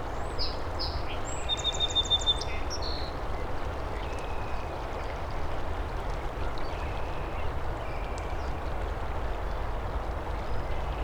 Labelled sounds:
Song Sparrow (Melospiza melodia)
- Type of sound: song